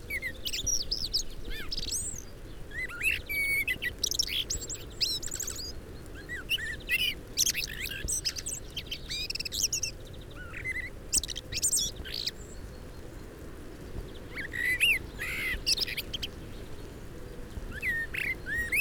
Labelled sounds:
Common Blackbird (Turdus merula)
- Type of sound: song